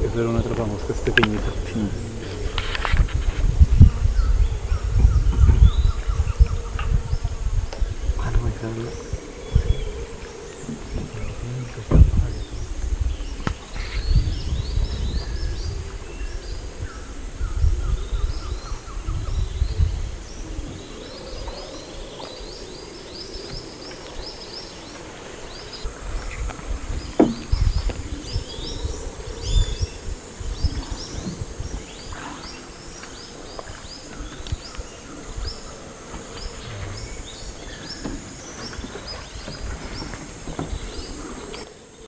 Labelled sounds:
Brown Jacamar (Brachygalba lugubris)
- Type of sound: song